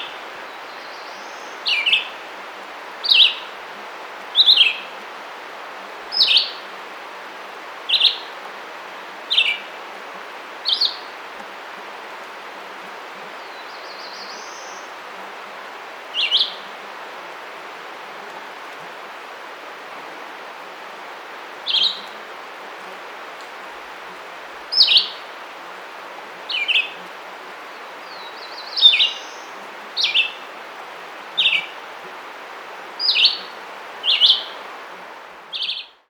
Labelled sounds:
Philadelphia Vireo (Vireo philadelphicus)
- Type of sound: song